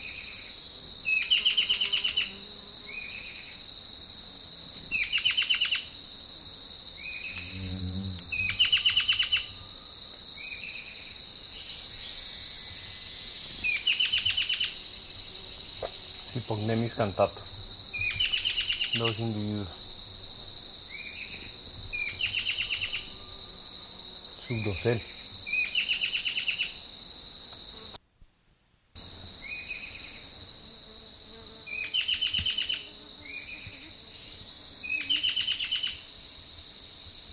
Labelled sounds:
Imeri Warbling Antbird (Hypocnemis flavescens)